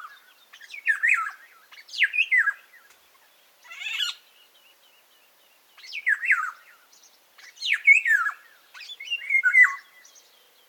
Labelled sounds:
Eurasian Golden Oriole (Oriolus oriolus)
- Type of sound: song